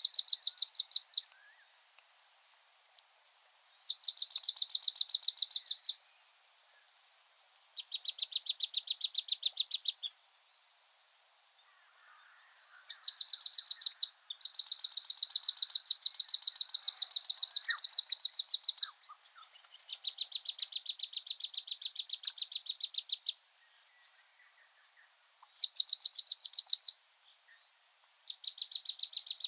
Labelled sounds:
Common Shelduck (Tadorna tadorna)
- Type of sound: call
- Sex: male
- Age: juvenile
- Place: Lümanda vald, Saaremaa, Estonia
- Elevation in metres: 0
- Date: 2017-05-30 19:22
- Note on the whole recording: Two small chicks passing by. Male in the background Recorded from webcam Beaver (Kobras), Lümanda vald, Saaremaa, Estonia